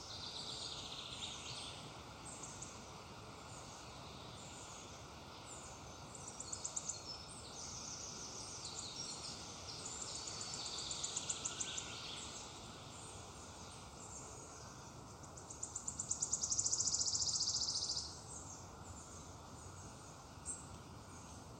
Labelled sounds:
Wood Warbler (Phylloscopus sibilatrix)
- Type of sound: song